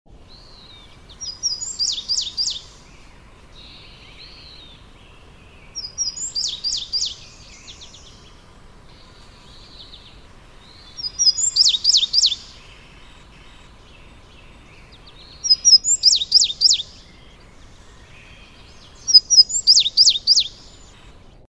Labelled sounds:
Indigo Bunting (Passerina cyanea)
- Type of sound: song
- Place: Three Forks Park, King Co., WA, United States
- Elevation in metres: 126
- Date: 2009-06-14 10:40
- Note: A code 5 bird for King County, Washington. The last two song phrases are the loudest, which were recorded from 10 feet away!